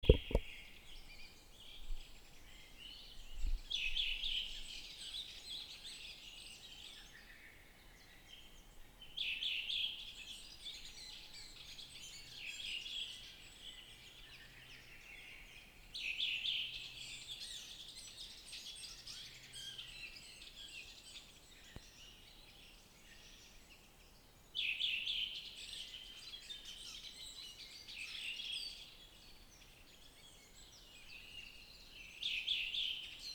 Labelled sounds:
Redwing (Turdus iliacus)
- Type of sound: song
- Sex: male
- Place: Uppsala, Uppsala län, Sweden
- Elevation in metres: 10
- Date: 2020-04-29 20:00